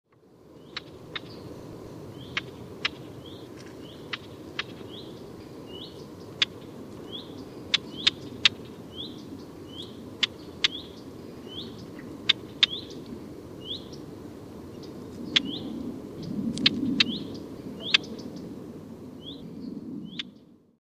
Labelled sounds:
Red-backed Shrike (Lanius collurio)
- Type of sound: alarm call
- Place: Viernheimer Heide, Germany
- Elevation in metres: 98
- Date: 2010-07-18 21:00
- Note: alarm calls of an adult male bird